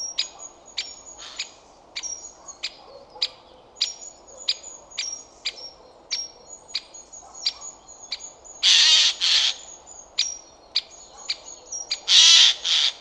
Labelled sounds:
Great Spotted Woodpecker (Dendrocopos major)